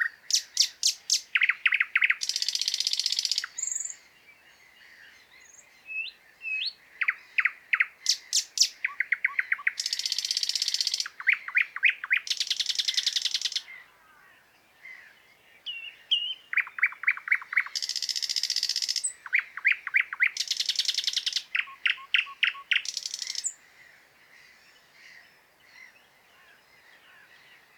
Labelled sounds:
Thrush Nightingale (Luscinia luscinia)
- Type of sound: song